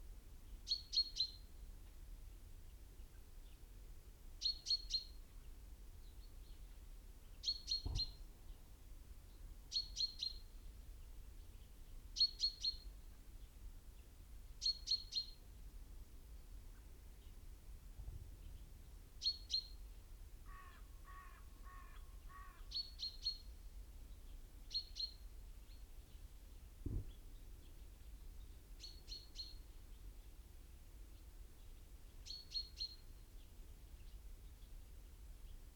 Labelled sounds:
Great Tit (Parus major)
- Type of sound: call